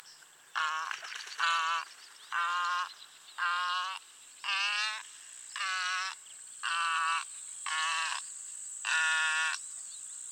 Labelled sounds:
Great Egret (Ardea alba)
- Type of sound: flight call
- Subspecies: egretta
- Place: Toluca de Lerdo, Toluca, Estado de México, Mexico
- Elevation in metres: 2700
- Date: 2021-07-14 10:00